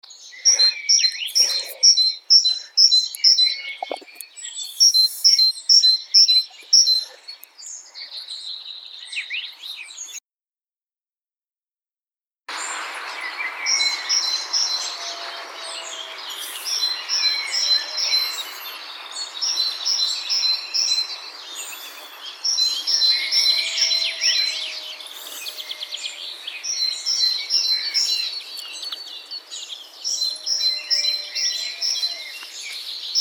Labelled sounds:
Great Tit (Parus major)
- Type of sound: call, song
- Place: Bobingen / Schwettinger -in Bayern, Germany
- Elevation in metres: 516
- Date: 2018-05-13